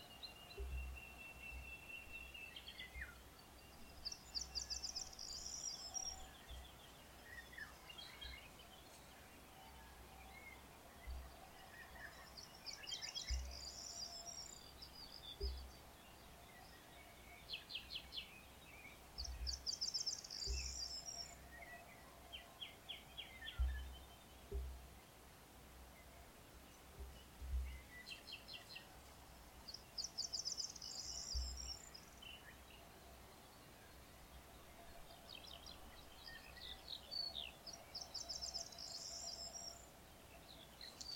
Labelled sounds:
Corn Bunting (Emberiza calandra)
- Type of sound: song